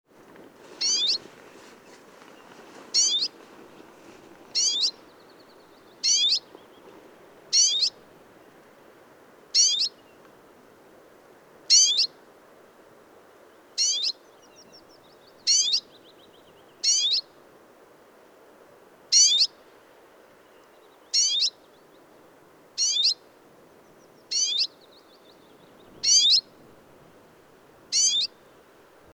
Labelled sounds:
Common Redpoll (Acanthis flammea)
- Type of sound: call
- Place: Tavvavuoma, Lappland, Sweden
- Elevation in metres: 547
- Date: 2010-06-21 02:32